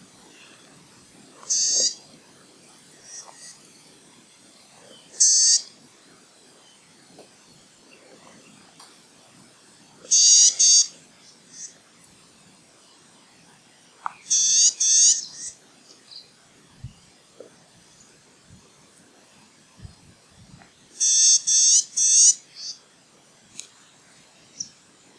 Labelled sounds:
Lazy Cisticola (Cisticola aberrans)
- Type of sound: call
- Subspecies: aberrans
- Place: Mabusa, Nkangala, Mpumalanga, South Africa
- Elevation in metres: 1300
- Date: 2014-10-19 07:50